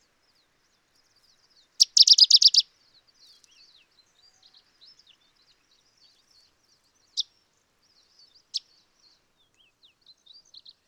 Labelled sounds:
Tickell's Leaf Warbler (Phylloscopus affinis)
- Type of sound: song